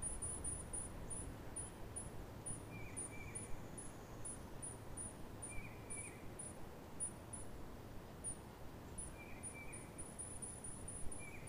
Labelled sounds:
Tufted Titmouse (Baeolophus bicolor)